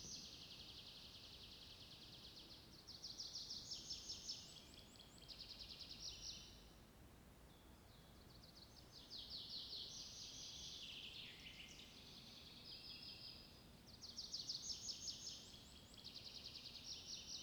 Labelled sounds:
Tree Pipit (Anthus trivialis)
- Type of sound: song